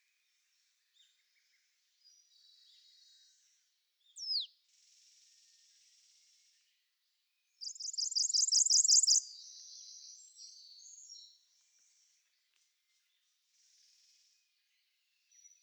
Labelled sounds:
Ijima's Leaf Warbler (Phylloscopus ijimae)
- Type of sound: song